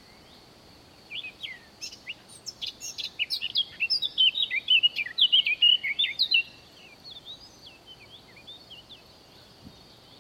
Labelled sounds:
Eurasian Blackcap (Sylvia atricapilla)
- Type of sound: song